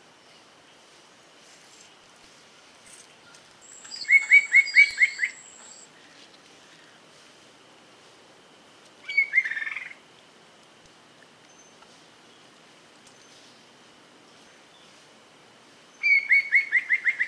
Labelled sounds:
Cream-colored Woodpecker (Celeus flavus)
- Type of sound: song